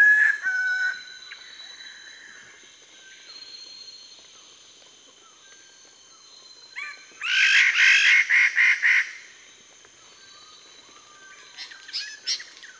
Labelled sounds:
Standardwing (Semioptera wallacii)
- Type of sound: song